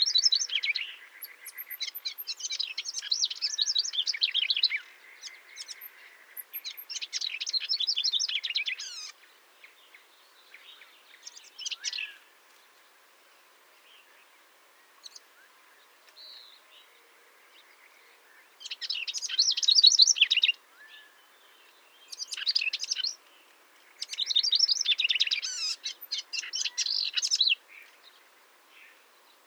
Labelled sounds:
House Wren (Troglodytes aedon)